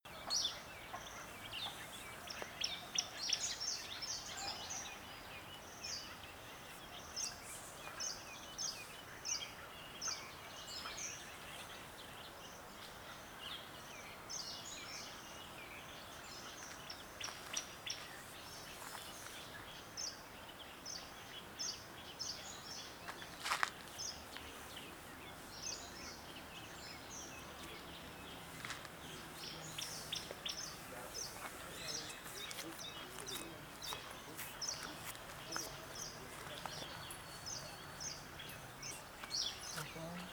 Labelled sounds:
African Blue Flycatcher (Elminia longicauda)
- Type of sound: song
- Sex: male
- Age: adult
- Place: Yaounde, Bastos, near to WWF headquarters, Cameroon
- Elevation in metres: 800
- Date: 2019-02-28 07:00
- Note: Same male as XC530141, but two minutes later